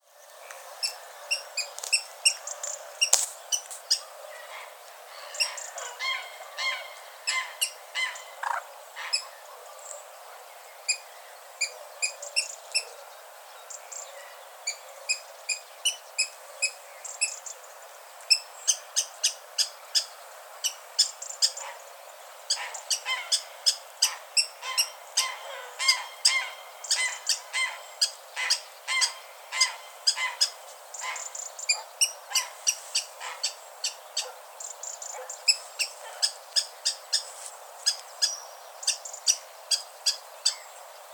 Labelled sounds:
Water Rail (Rallus aquaticus)
- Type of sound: call
- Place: Montignoso (near Capanne-Prato-Cinquale), Provincia di Massa e Carrara, Toscana, Italy
- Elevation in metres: 0
- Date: 2022-02-20 17:33